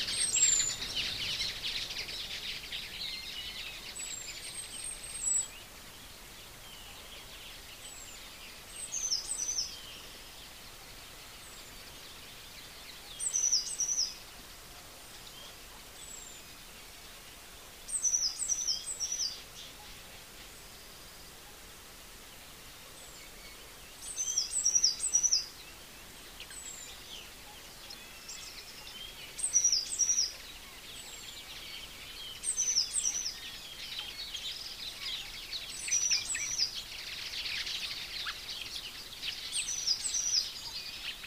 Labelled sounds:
Song Thrush (Turdus philomelos)
- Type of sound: subsong